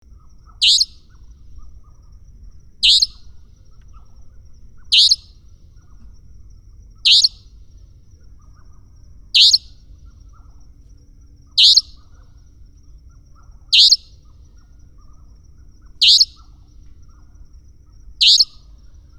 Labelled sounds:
Savanna Nightjar (Caprimulgus affinis)
- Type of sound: call, flight call
- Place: Bardez (near Succorro), North Goa, Goa, India
- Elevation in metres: 20
- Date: 2009-02-07 06:30